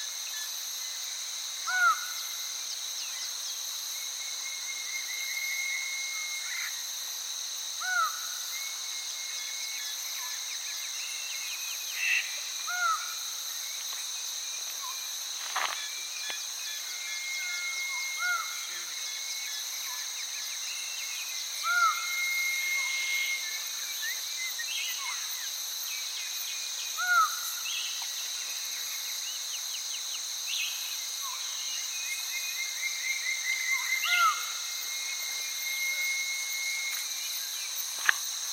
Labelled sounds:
Twelve-wired Bird-of-paradise (Seleucidis melanoleucus)
- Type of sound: call